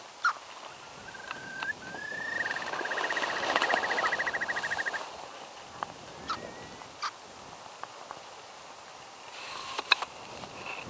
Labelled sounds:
Parasitic Jaeger (Stercorarius parasiticus)
- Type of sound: alarm call
- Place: Eastern Region, Iceland
- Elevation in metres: 10
- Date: 2018-08-02 20:00